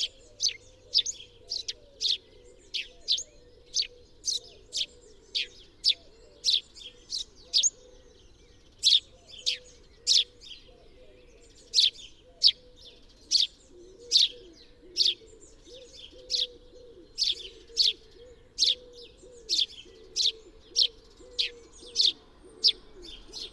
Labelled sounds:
Eurasian Tree Sparrow (Passer montanus)
- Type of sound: song